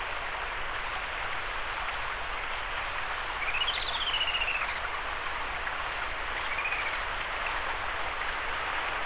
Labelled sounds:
White-banded Tyrannulet (Mecocerculus stictopterus)
- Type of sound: song
- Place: Páramo del Batallon, Tachira 2700 -, Venezuela
- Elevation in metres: 2900
- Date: 1996-12-16 07:00